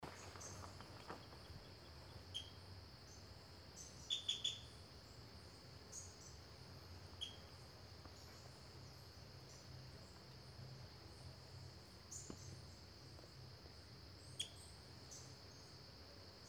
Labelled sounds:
Scale-crested Pygmy Tyrant (Lophotriccus pileatus)
- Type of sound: song
- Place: Clarita Botero, Ibagué, Tolima, Colombia
- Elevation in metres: 1600
- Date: 2013-06-09 10:30